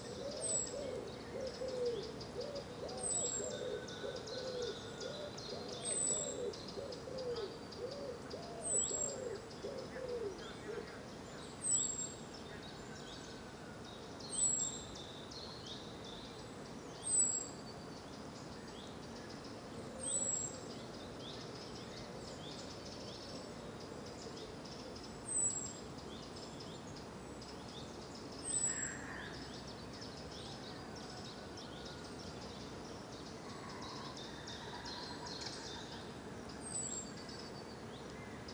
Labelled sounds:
Common Blackbird (Turdus merula)
- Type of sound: call